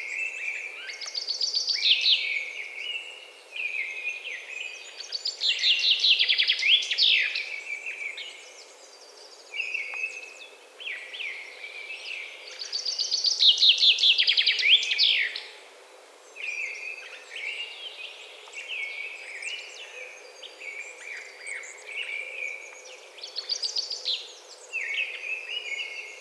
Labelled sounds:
Common Chaffinch (Fringilla coelebs)
- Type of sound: song